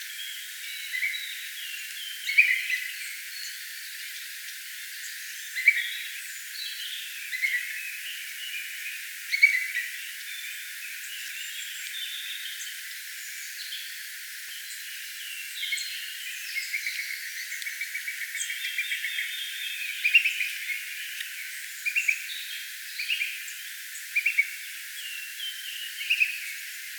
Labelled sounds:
Booted Eagle (Hieraaetus pennatus)
- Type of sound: call, flight call, song
- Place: Laroin, Pyrénées-Atlantiques, Nouvelle-Aquitaine, France
- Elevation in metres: 180
- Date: 2018-04-18 12:00